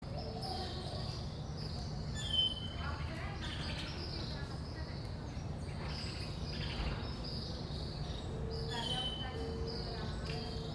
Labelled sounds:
Greater Antillean Grackle (Quiscalus niger)
- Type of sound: call, song
- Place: Puerto Plata, Dominican Republic
- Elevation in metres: 60
- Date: 2015-01-21 06:30